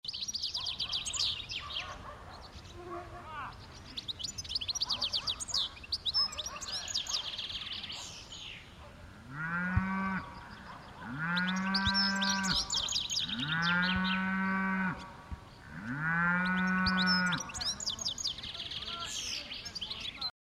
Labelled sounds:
European Goldfinch (Carduelis carduelis)
- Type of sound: song
- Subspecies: carduelis
- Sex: male
- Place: Toky, Pidvolochys'kyi district, Ternopil's'ka oblast, Ukraine
- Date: 2013-07-18